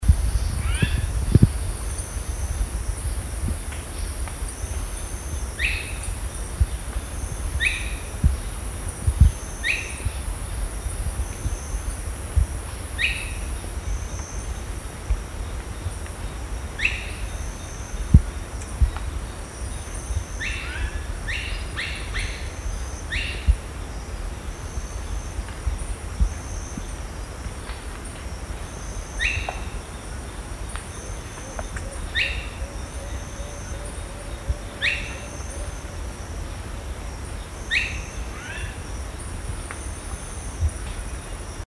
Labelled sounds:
Makira Honeyeater (Meliarchus sclateri)
- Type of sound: call
- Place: Baranaigasi Ridge, Makira, Solomon Islands
- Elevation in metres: 900
- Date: 2006-11-29 13:45
- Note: Only snarling at beginning and end confirmed. Tape ref. A 420-430